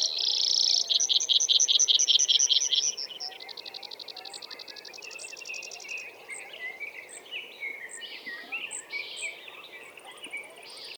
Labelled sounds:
Brewer's Sparrow (Spizella breweri)
- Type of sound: song